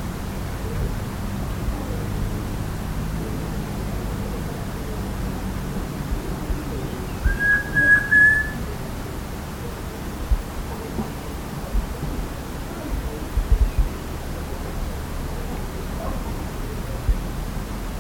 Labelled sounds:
Rufous-faced Antpitta (Grallaria erythrotis)
- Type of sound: song